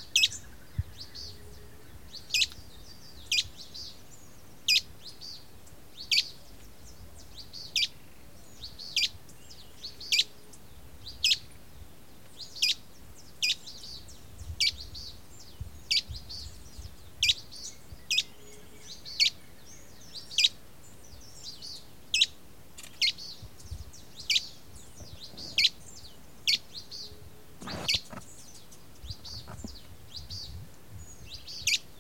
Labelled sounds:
Sooty-fronted Spinetail (Synallaxis frontalis)
- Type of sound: call